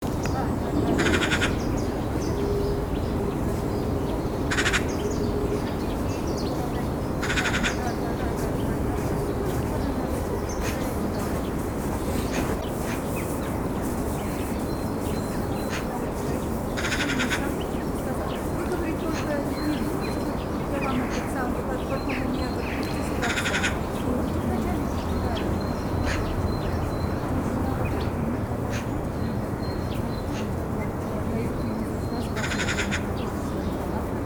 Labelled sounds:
Eurasian Magpie (Pica pica)
- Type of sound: call
- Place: Cheboksary, gorod Cheboksary, Республика Чувашская - Чувашия, Russian Federation
- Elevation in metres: 190
- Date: 2014-03-14 11:30